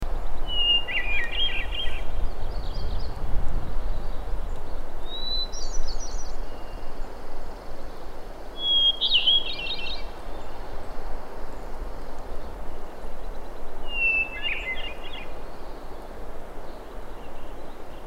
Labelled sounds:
Hermit Thrush (Catharus guttatus)
- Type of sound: song
- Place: Stoner Mesa, San Juan NF, Dolores County, Colorado, United States
- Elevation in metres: 3100
- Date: 2016-06-24 13:15
- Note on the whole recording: Natural song from bird in understory of spruce-fir forest by trailhead